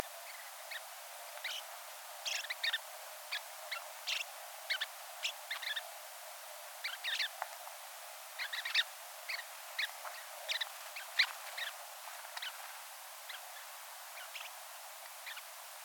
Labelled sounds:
Chestnut-collared Longspur (Calcarius ornatus)
- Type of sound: call
- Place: Summit Springs, Washington County, Colorado, United States
- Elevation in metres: 1000
- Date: 2005-10-01